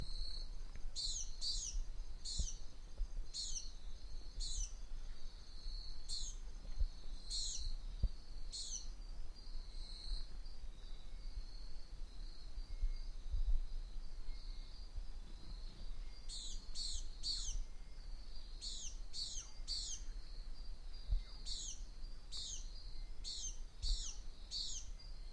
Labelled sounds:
Tawny-flanked Prinia (Prinia subflava)
- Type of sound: scold
- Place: Namizimu Forest Reserve, Mangochi District, Malawi
- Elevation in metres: 1051
- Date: 2011-02-15 07:00